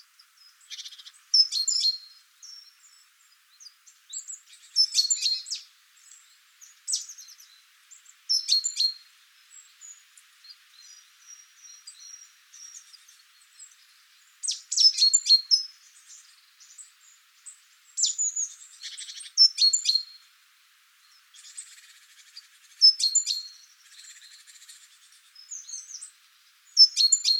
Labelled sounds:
Great Tit (Parus major)
- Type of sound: call